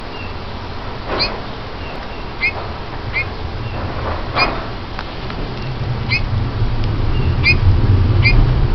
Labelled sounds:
Eurasian Bullfinch (Pyrrhula pyrrhula)
- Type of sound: call
- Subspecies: pyrrhula
- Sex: male
- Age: adult
- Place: Kreisfreie Stadt Kaiserslautern (near Kaiserslautern), Rheinland-Pfalz, Germany
- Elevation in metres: 280
- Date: 2021-03-11 12:00